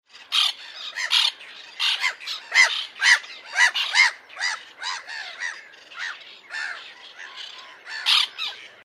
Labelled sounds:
White-winged Tern (Chlidonias leucopterus)
- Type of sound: call, flight call
- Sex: male
- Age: adult
- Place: Gmina Czosnów (near Czosnów), nowodworski, mazowieckie, Poland
- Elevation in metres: 80
- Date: 2020-05-02 15:00